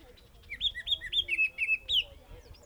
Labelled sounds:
Baltimore Oriole (Icterus galbula)
- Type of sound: song, subsong
- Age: adult
- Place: Giant Springs SP, Cascade County, Montana, United States
- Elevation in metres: 1000
- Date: 2021-05-29